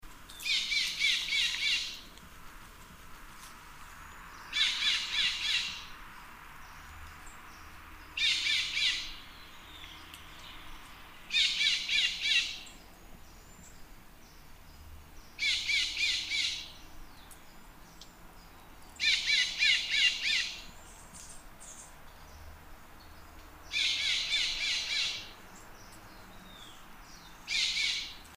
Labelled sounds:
Silvery-throated Jay (Cyanolyca argentigula)
- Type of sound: call
- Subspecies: albior
- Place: Restaurante La Georgina, Cerro de la Muerte, San Jose, Costa Rica
- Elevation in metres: 3000
- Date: 2011-02-06 07:00
- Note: natural vocalization; calls were off focus and distant, recording filtered